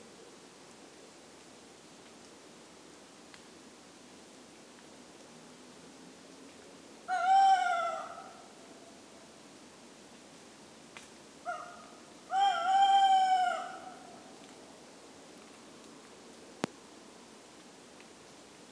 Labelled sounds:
Tawny Owl (Strix aluco)
- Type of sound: song